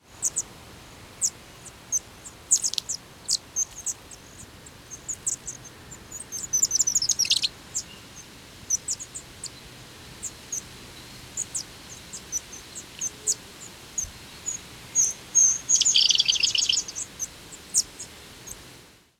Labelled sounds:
Red-winged Fairywren (Malurus elegans)
- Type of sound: call, song
- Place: Cheynes Beach Caravan Park, Western Australia, Australia
- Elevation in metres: 30
- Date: 2017-07-27 07:30